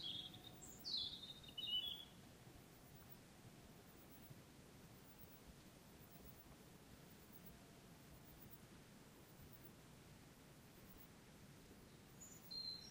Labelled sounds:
Common Blackbird (Turdus merula)
- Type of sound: song